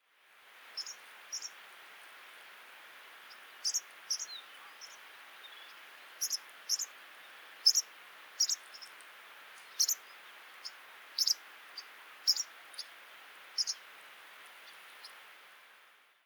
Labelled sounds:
Wire-tailed Swallow (Hirundo smithii)
- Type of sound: call
- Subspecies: filifera
- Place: Mekong Rapids near Ban Dong Sa, Savannakhet, Laos
- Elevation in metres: 120
- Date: 2024-03-15 17:30